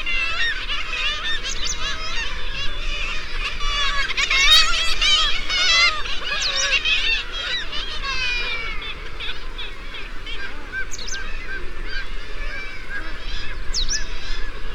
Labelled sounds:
Black-legged Kittiwake (Rissa tridactyla)